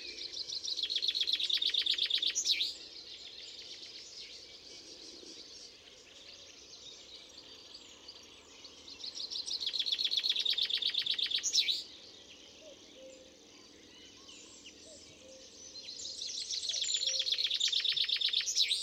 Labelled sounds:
Common Chaffinch (Fringilla coelebs)
- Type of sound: song